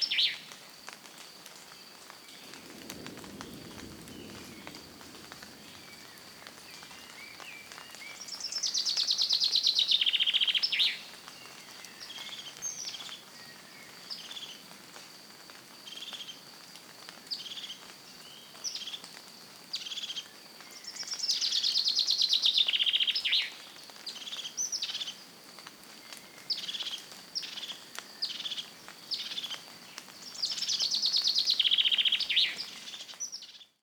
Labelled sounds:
Common Chaffinch (Fringilla coelebs)
- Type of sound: song